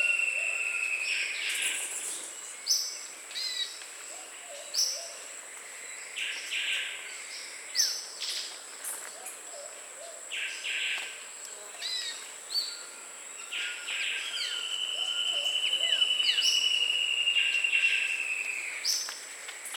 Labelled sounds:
White-browed Antbird (Myrmoborus leucophrys)
- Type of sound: song